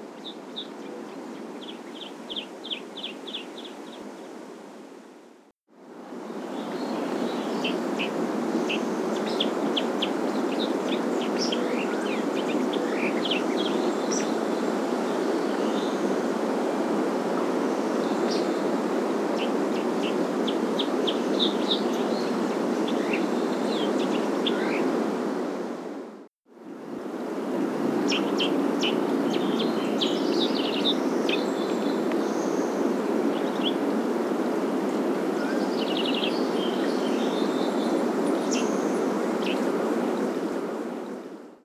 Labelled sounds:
Kentucky Warbler (Geothlypis formosa)
- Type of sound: song
- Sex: male
- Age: adult
- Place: Atascadero, Cerro Alto Campground, San Luis Obispo County, California, United States
- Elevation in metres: 300
- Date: 2020-05-29 17:26
- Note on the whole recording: These songs taken from XC563603 . I reduced the volume of the typical song portion so that I could increase the volume of the complex song without the regular song distorting. ---Mixed Oak riparian habitat. Rare for California, this bird was singing from varied heights (up in the canopy, on branch close to tree about 3 meters from ground, and from the ground while foraging in deep cover). He stay out of sight until a fellow birder played a recording to draw him in. All of these recordings are of the same bird. (Sennheiser ME62 omni mic, 24 inch Roché parabola, Marantz PMD 661)